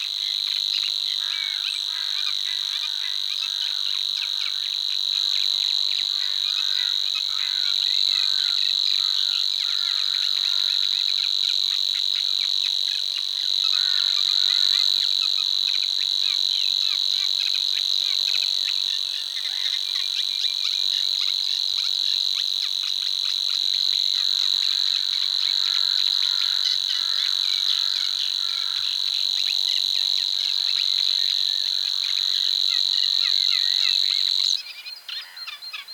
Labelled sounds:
Savi's Warbler (Locustella luscinioides)
- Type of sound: song